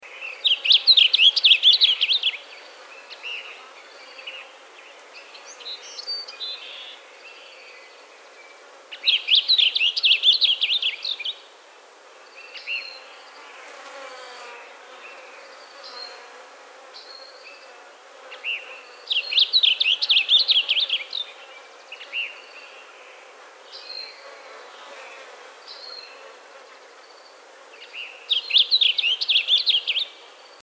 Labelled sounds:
Blue Grosbeak (Passerina caerulea)
- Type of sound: song
- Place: Horse Canyon, Las Animas Co., Colorado, United States
- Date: 2007-05-20 09:00